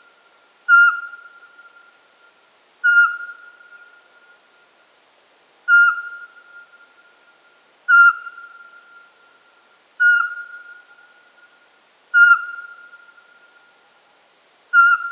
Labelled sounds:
Eurasian Pygmy Owl (Glaucidium passerinum)
- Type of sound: song